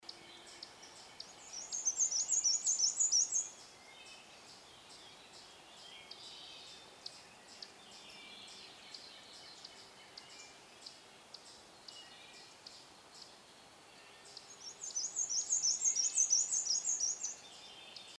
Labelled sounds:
Black-and-white Warbler (Mniotilta varia)
- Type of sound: song
- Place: Cranberry Lake Park, Oakland County, Michigan, United States
- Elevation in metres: 300
- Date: 2016-05-12 08:30
- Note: Editing: Some amplification. Equipment: Olympus WS-822 digital recorder with Audio-technica ATR 6550 shotgun